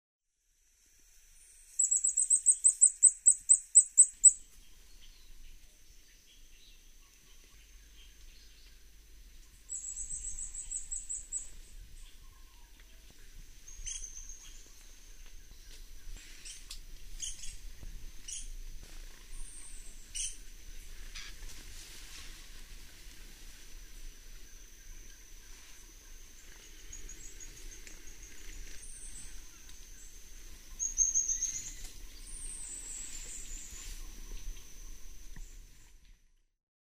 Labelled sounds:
Common Sunbird-Asity (Neodrepanis coruscans)
- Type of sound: call, song
- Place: Ranomafana National Park, Fianarantsoa, Madagascar
- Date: 2012-10-21 12:00